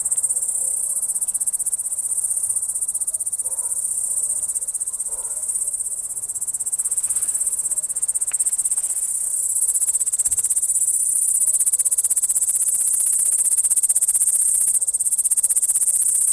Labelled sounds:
Upland Green Bush-cricket (Tettigonia cantans)
- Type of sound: calling song